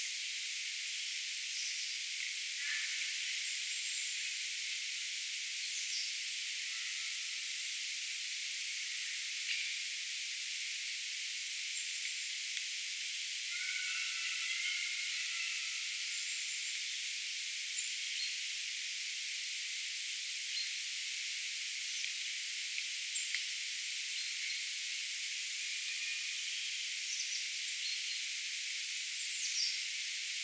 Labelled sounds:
European Crested Tit (Lophophanes cristatus)
- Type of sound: call